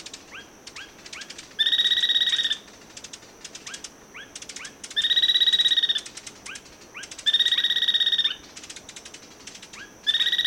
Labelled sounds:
Spillmann's Tapaculo (Scytalopus spillmanni)
- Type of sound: song